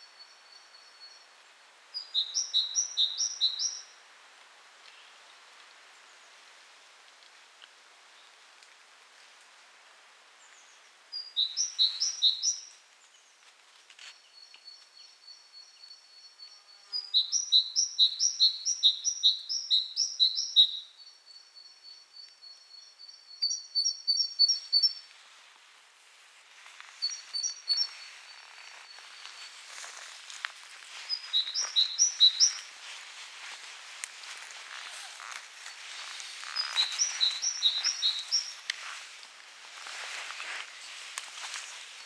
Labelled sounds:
Great Tit (Parus major)
- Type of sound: song